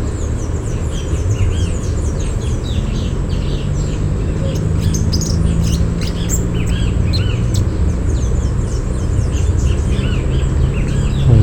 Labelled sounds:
Scaly-breasted Hummingbird (Phaeochroa cuvierii)
- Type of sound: song